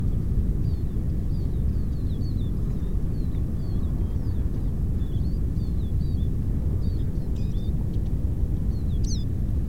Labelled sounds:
Eurasian Siskin (Spinus spinus)
- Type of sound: flight call
- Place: Hunmanby Gap, North Yorkshire, England, United Kingdom
- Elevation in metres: 50
- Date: 2021-10-23 08:30